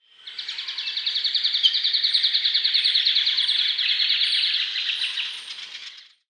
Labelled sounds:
White-plumed Honeyeater (Ptilotula penicillata)
- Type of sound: alarm call
- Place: Genowlan Rd, Glen Alice, New South Wales, Australia
- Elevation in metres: 320
- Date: 2014-11-04 08:30